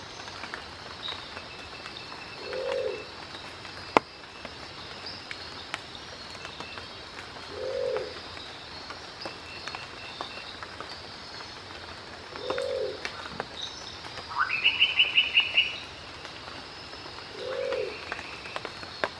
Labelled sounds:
Crested Owl (Lophostrix cristata)
- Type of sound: song
- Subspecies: wedeli
- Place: Reserva Natural río Ñambí, Vereda el Barro, Altaquer, Barbacoas, Nariño., Colombia
- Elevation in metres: 1400
- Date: 2017-10-15 08:20